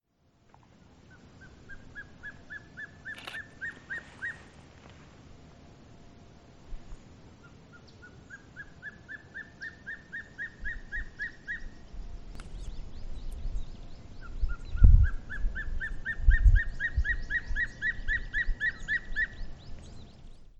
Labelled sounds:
Dark Chanting Goshawk (Melierax metabates)
- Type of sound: call
- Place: Kolwezi, Katanga, Congo (Democratic Republic)
- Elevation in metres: 1500
- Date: 2018-03-31 08:00
- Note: Perched in tree 30 m above ground, in a small grove surrounded by second growth miombo scrubland. Juvenile